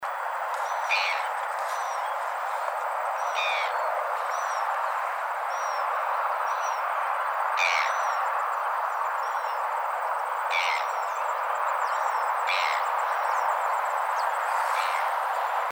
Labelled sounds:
Silver Gull (Chroicocephalus novaehollandiae)
- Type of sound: call
- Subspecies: scopulinus
- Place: Ferrymeade Estuary, Christchurch, South Island, New Zealand
- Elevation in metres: 1
- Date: 2010-03-13 16:15
- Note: Calls from a juvenile and adult as they flew over